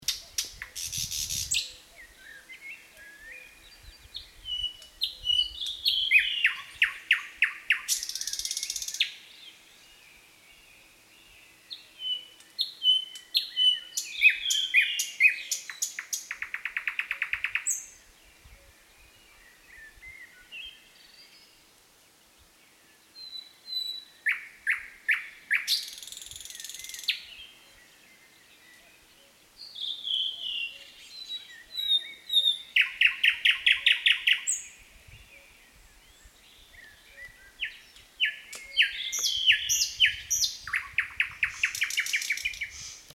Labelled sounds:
Thrush Nightingale (Luscinia luscinia)
- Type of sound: song
- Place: Saarde Parish, Pärnu County, Estonia
- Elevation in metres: 60
- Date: 2014-05-21 22:30